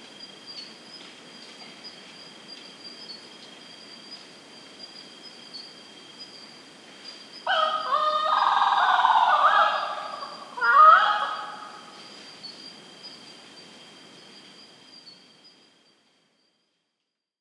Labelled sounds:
Orange-footed Scrubfowl (Megapodius reinwardt)
- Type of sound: song